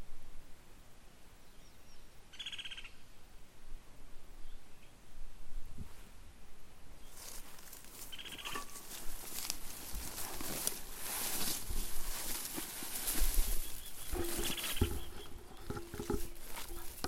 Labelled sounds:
Crimson-mantled Woodpecker (Colaptes rivolii)
- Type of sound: call